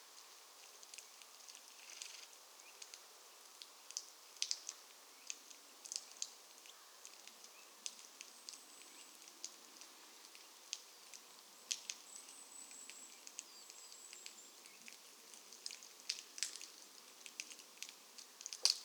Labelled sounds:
Red Crossbill (Loxia curvirostra)